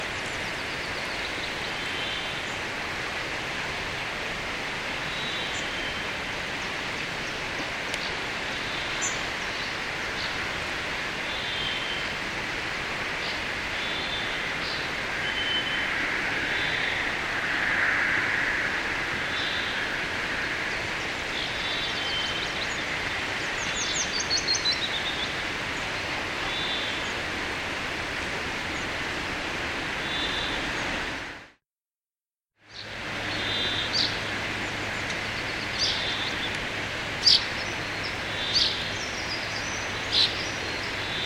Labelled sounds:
Brambling (Fringilla montifringilla)
- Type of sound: flight call, song
- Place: Stekenjokk, Lappland, Sweden
- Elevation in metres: 800
- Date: 2017-06-08 12:00
- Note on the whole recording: Unknown single 3100Hz note heard repeatedly throught the recording, most clearly at 00:42. Coniferous forest below Stekenjokk. Similar in character to calls heard in XC374797. Also similar to XC363418